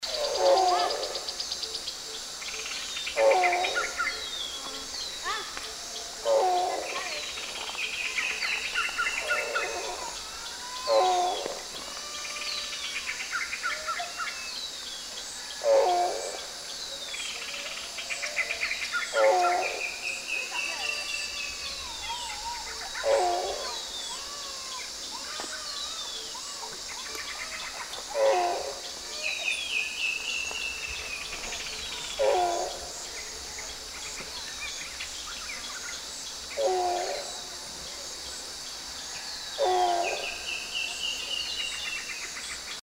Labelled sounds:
Great Blue Turaco (Corythaeola cristata)
- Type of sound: song
- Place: Campo Ma'an Reserve, Cameroon
- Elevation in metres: 100
- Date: 2012-03-26
- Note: Two birds we'd heard previously but had stopped calling, they responded to playback and as they sang they would raise their tails and dip or bow, fascinating to watch